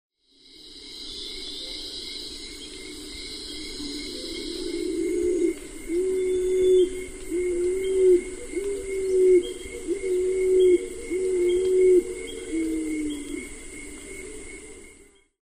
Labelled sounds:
Afep Pigeon (Columba unicincta)